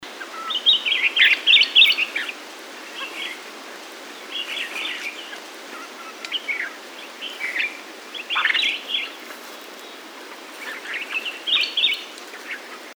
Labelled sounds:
Red-vented Bulbul (Pycnonotus cafer)
- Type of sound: song
- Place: Mount Abu Hills, Sirohi, Rajasthan, India
- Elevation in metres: 1100
- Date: 2014-01-18 11:54